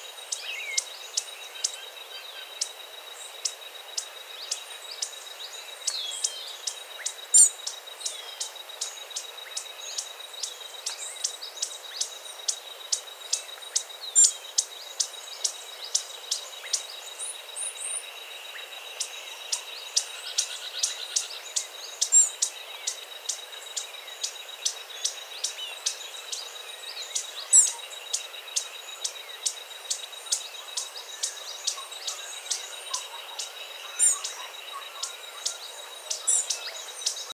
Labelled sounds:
Black-headed Tanager (Stilpnia cyanoptera)
- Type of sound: call